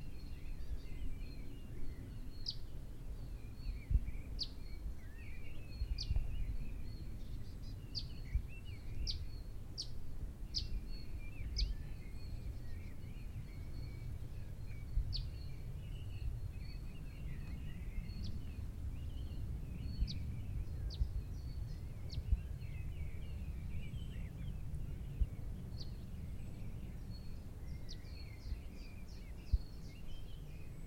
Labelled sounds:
Eastern Bonelli's Warbler (Phylloscopus orientalis)
- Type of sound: call